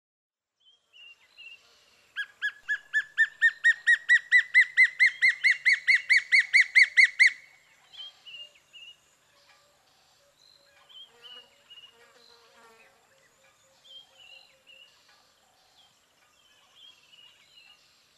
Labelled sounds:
Dark Chanting Goshawk (Melierax metabates)
- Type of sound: call
- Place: Pretoriuskop area, Kruger National Park, Mpumalanga, South Africa
- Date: 2013-02-14 08:00
- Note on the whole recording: Probably immature bird